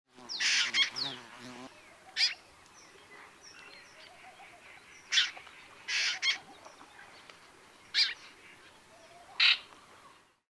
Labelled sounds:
Black Drongo (Dicrurus macrocercus)
- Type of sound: call
- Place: Keoladeo National Park, Bharatpur, Rajasthan, India
- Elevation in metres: 170
- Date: 2019-02-19 10:30